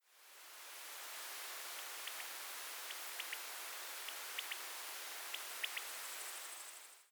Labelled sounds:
Common Quail (Coturnix coturnix)
- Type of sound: flight call
- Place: Gmina Ustrzyki Dolne (near Brzegi Dolne), bieszczadzki, Województwo podkarpackie, Poland
- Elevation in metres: 440
- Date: 2019-07-29 03:38
- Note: Mountain village, recorded at night, ZOOM H1